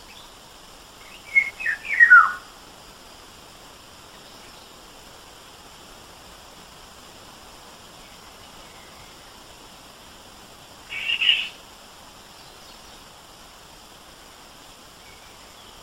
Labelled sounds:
Eurasian Golden Oriole (Oriolus oriolus)
- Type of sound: song